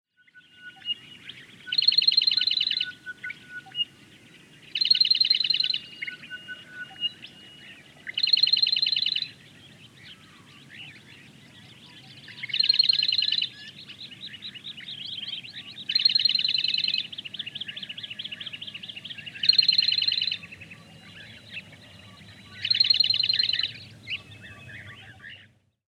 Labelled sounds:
Crimson Chat (Epthianura tricolor)
- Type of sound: song
- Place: Paroo Darling National Park, New South Wales, Australia
- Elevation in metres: 120
- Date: 2020-08-31 06:30